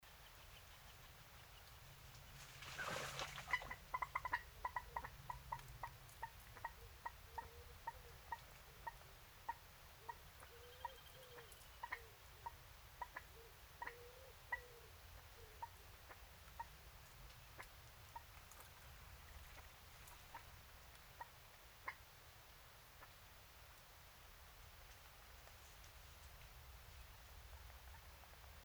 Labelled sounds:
Common Moorhen (Gallinula chloropus)
- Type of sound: call
- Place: laguna del rincón, córdoba, andalucía, Spain
- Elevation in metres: 340
- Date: 2018-04-08